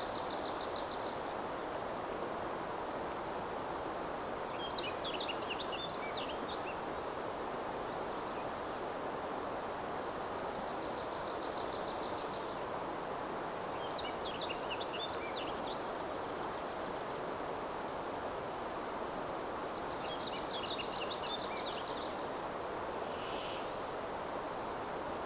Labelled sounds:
Arctic Warbler (Phylloscopus borealis)
- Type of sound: song